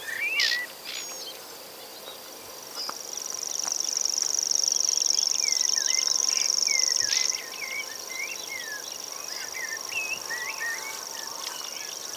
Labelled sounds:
Common Grasshopper Warbler (Locustella naevia)
- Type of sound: song